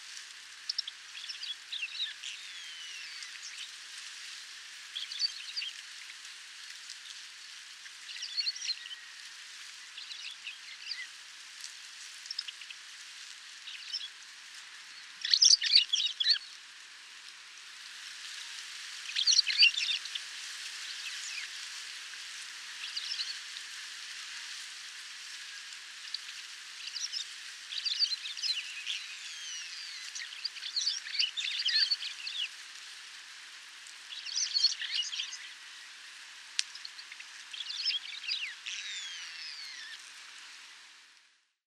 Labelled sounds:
Cuckoo-finch (Anomalospiza imberbis)
- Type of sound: song